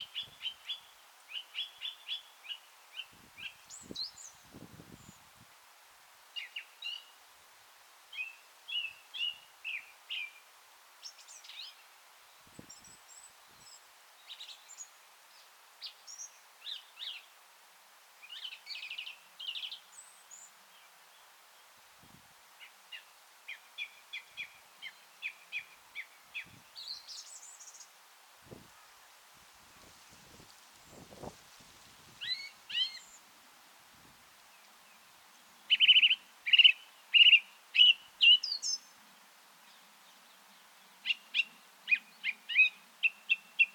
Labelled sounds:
Song Thrush (Turdus philomelos)
- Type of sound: song
- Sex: male
- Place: London Borough of Barnet (near London), Greater London, England, United Kingdom
- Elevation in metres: 80
- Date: 2022-01-03 11:14
- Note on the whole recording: Slight high pass filter added to recording to reduce traffic noise